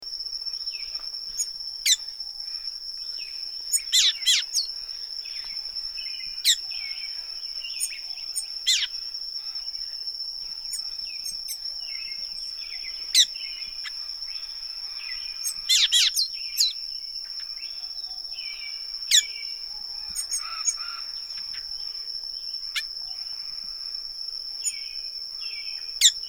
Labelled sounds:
Black-and-white Seedeater (Sporophila luctuosa)
- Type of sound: call
- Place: Wildsumaco, 5km NW Guagua Sumaco, Napo, Ecuador
- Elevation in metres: 1300
- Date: 2011-01-27 17:20